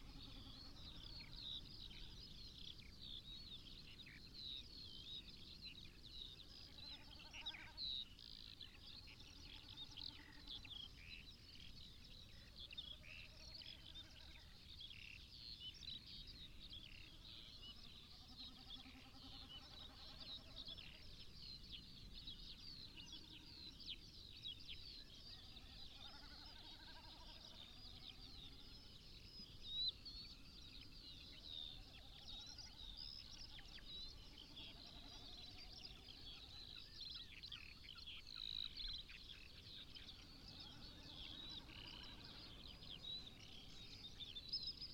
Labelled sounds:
Common Snipe (Gallinago gallinago)